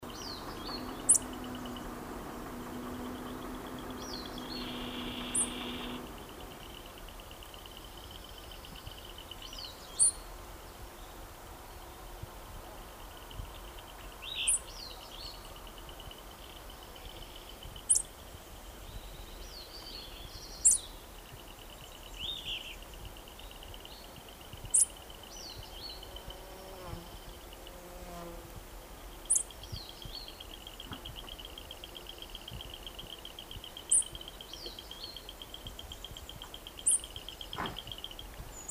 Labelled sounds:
Scarlet-bellied Mountain Tanager (Anisognathus igniventris)
- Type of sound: call
- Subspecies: igniventris
- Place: Pillahuata, Cusco, Peru
- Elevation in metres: 2590
- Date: 2008-11-12 05:20